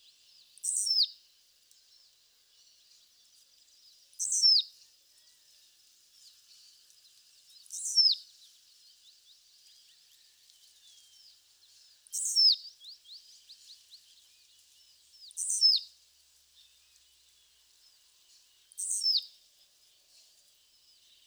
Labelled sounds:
Blue-black Grassquit (Volatinia jacarina)
- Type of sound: song
- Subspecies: splendens
- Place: Güendulain, Rojas de Cuauhtémoc, Oaxaca, Mexico
- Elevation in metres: 1600
- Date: 2023-07-17 09:09